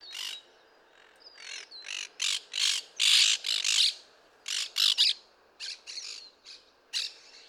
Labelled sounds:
Monk Parakeet (Myiopsitta monachus)
- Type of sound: call
- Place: Iztapalapa (near Ciudad de México), Ciudad de México, Mexico
- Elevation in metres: 2200
- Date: 2022-10-10 10:14
- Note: a small group of birds, probably 3 or 4